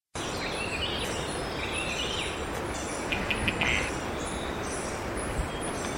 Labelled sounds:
Red-crested Cotinga (Ampelion rubrocristatus)
- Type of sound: song
- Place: La Mucuy, Sierra Nevada NP, Merida, Venezuela
- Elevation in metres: 1700
- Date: 2005-04-22 00:00